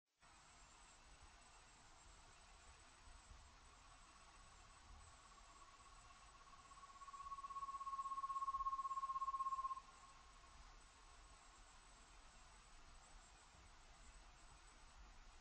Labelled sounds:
Buff-fronted Owl (Aegolius harrisii)
- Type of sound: call
- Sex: female, male
- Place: Reserva Guaraní, Misiones, -26.55, -54.13, Argentina
- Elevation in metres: 460
- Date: 2004-04-04 21:00
- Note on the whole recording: Calls of a distant owl. Identified by Alejandro Bodrati